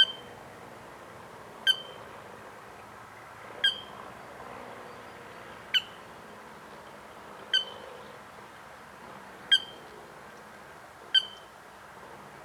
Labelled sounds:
Sora (Porzana carolina)
- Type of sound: call